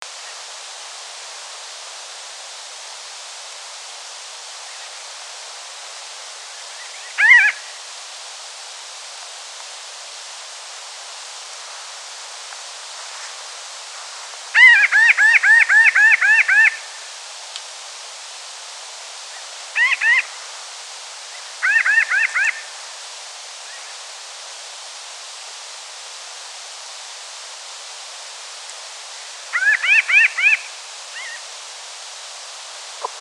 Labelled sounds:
Pinyon Jay (Gymnorhinus cyanocephalus)
- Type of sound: call
- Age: adult
- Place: Flat Iron Trail, Deschutes County, Oregon, United States
- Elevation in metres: 1100
- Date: 2020-03-01 11:07